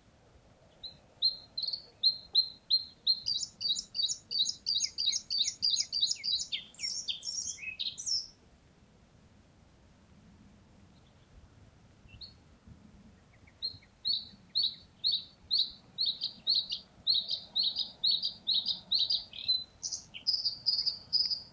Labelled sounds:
Bluethroat (Luscinia svecica)
- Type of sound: song